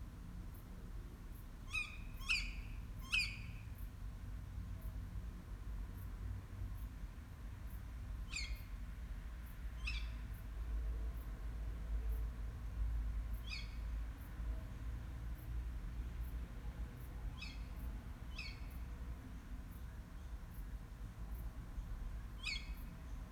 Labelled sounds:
Tawny Owl (Strix aluco)
- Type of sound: alarm call